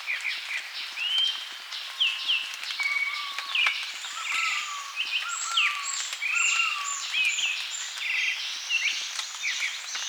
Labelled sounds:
Chestnut-bellied Thrush (Turdus fulviventris)
- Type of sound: song